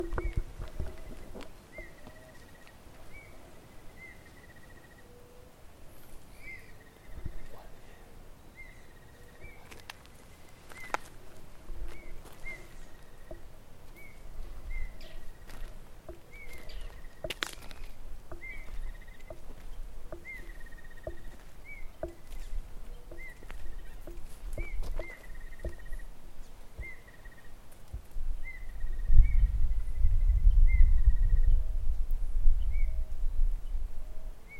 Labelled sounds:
Northern White-fringed Antwren (Formicivora intermedia)
- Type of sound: song
- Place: Distracción, La Guajira, Colombia
- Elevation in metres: 460
- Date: 2016-06-30 08:00
- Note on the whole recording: A duet was heard on arid scrub near a small way adjacent to a large expanse of dry forest between Chorreras and Dos caminos. Recording distance was 8 aprox meters